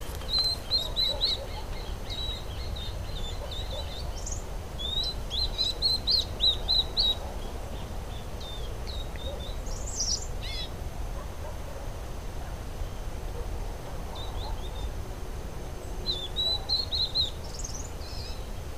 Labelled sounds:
Masked Gnatcatcher (Polioptila dumicola)
- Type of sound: song
- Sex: male
- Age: adult
- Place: Quitéria, Rio Grande, Rio Grande do Sul, Brazil
- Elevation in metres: 0
- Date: 2023-03-04 17:22